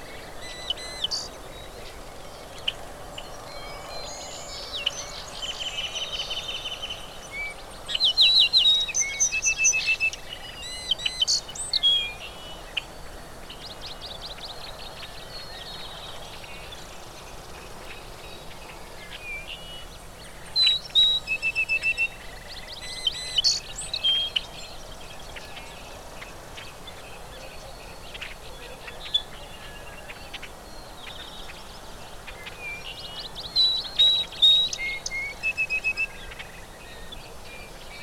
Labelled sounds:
Song Sparrow (Melospiza melodia)
- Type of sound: song